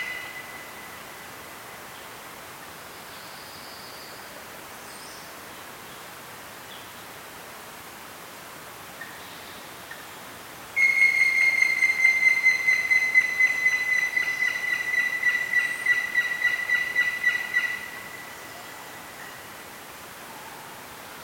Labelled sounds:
Grey-headed Woodpecker (Picus canus)